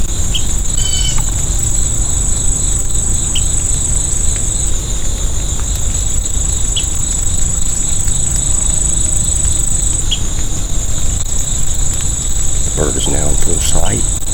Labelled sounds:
Alder Flycatcher (Empidonax alnorum)
- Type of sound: call, "pip"
- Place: 12 (near Bossier City), Bossier Parish, Louisiana, United States
- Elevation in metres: 50
- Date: 2013-09-29 10:26